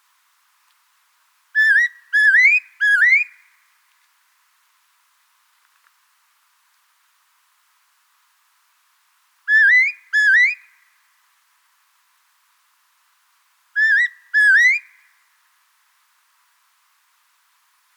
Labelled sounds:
Spotted Laughingthrush (Ianthocincla ocellata)
- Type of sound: song